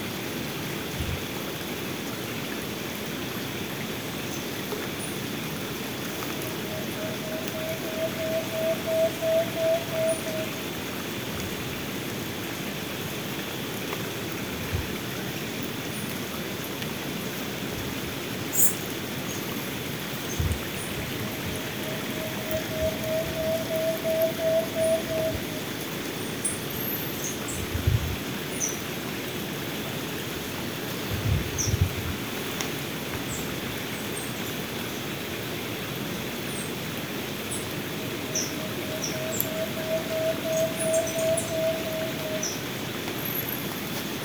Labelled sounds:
Plain-backed Antpitta (Grallaria haplonota)
- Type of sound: song